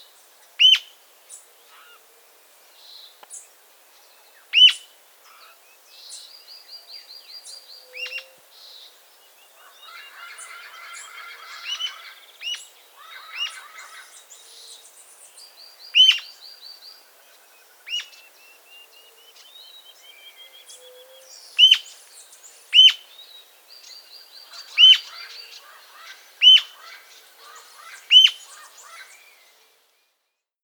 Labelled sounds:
Rufous-tailed Jacamar (Galbula ruficauda)
- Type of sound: call